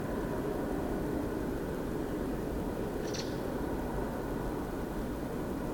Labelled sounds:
Redwing (Turdus iliacus)
- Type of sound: alarm call
- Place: Uppsala, Uppsala, Uppsala län, Sweden
- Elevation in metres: 30
- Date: 2022-04-18 02:21
- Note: Nocmig in suburban Uppsala